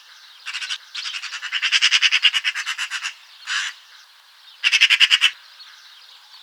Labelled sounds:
Eurasian Magpie (Pica pica)
- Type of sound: alarm call, call, flight call
- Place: Zona Poponaio, Grosseto, Italy
- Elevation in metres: 10
- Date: 2008-05-25 06:00